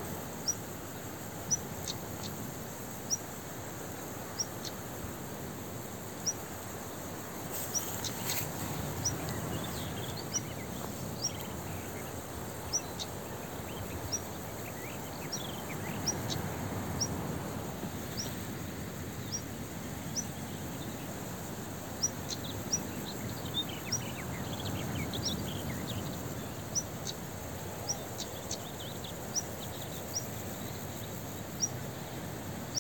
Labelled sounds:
European Stonechat (Saxicola rubicola)